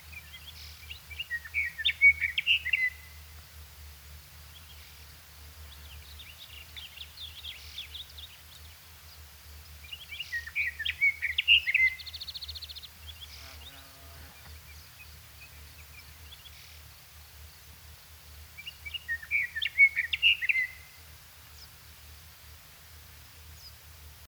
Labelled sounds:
Scott's Oriole (Icterus parisorum)
- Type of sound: song